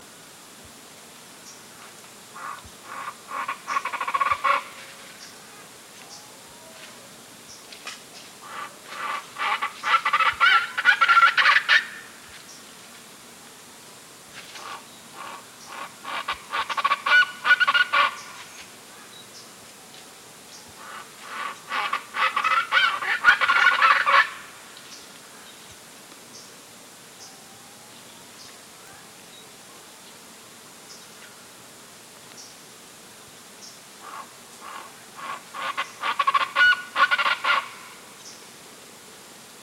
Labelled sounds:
Rufous-bellied Chachalaca (Ortalis wagleri)
- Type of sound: dawn song
- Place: Panuco road, Sinaloa, Mexico
- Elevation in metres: 600
- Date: 2002-04-04 10:00